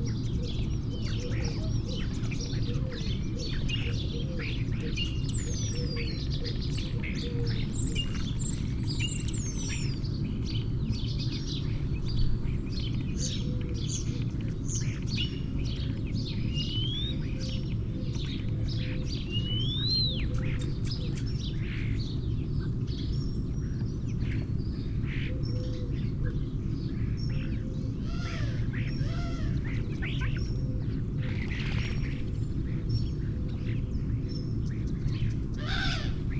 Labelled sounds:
Common Starling (Sturnus vulgaris)